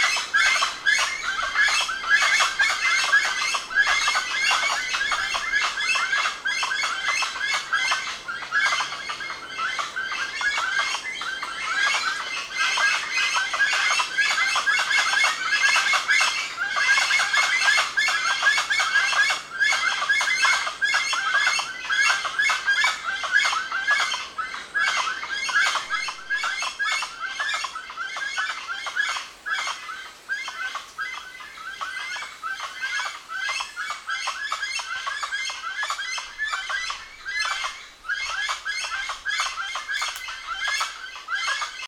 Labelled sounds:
Grey-headed Chachalaca (Ortalis cinereiceps)
- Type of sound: call